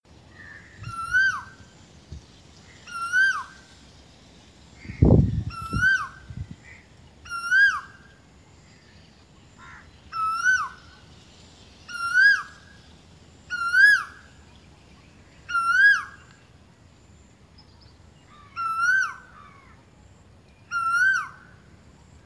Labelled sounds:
Asian Koel (Eudynamys scolopaceus)
- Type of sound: call
- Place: Indian Institute of Technology Bombay, Mumbai Suburban, Maharashtra, India
- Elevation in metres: 50
- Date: 2020-06-12 17:30